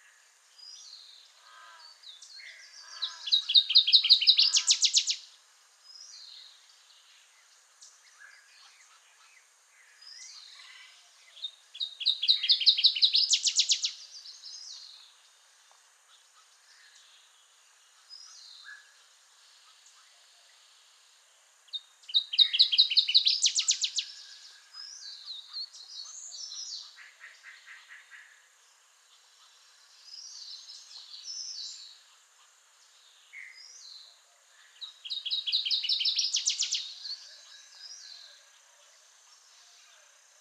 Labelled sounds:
Northern Waterthrush (Parkesia noveboracensis)